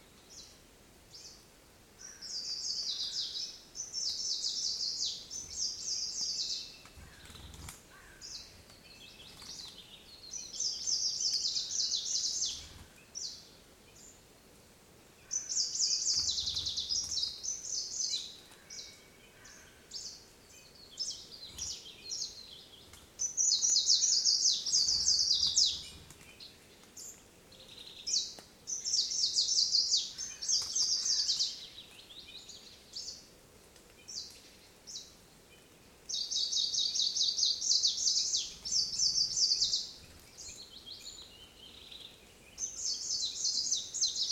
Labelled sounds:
Greenish Warbler (Phylloscopus trochiloides)
- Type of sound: song